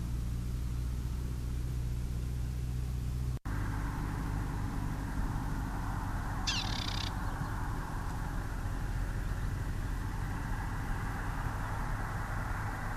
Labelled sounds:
Asian Desert Warbler (Curruca nana)